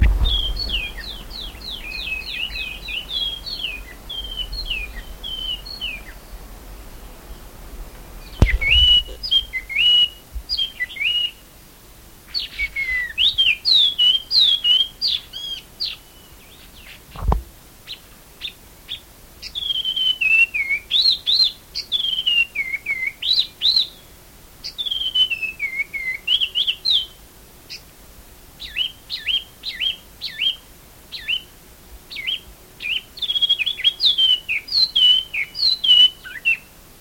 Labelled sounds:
Spot-throated Babbler (Pellorneum albiventre)
- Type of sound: song
- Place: Tonkin; Fansipan Mts., near Sapa, O Qui Ho, Vietnam
- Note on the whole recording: Previously published on AVoCet as AV5394. Certainty: 100%. ID determined by: not specifically indicated; recordist normally sees birds recorded and indicates if any question; distinctive. GPS: estimate from Google Earth. Recorded October 22-24, 1997